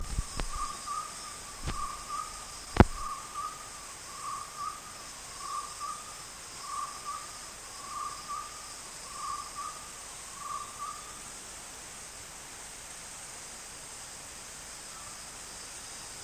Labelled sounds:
Green-legged Partridge (Tropicoperdix chloropus)
- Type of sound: song
- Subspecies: merlini
- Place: Vu Qang, Ha Tinh Province, Vietnam
- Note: Previously published on AVoCet as AV4838. Certainty: 100%. ID determined by: not specifically indicated; recordist normally sees birds recorded and indicates if any question; similar to XC 35886 from Vietnam. GPS: Threatened Birds of Asia. Recorded 08-12 Jun 1994